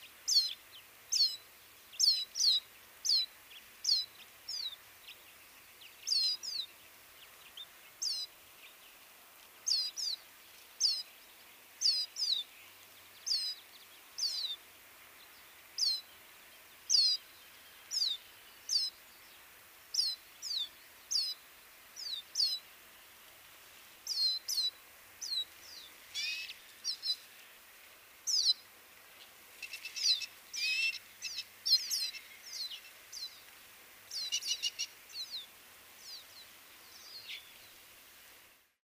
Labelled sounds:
Lesser Goldfinch (Spinus psaltria)
- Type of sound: call